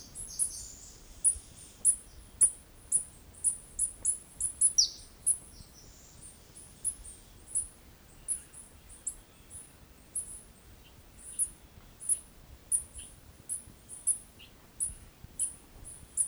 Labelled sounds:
Dusky Bush Tanager (Chlorospingus semifuscus)
- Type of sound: song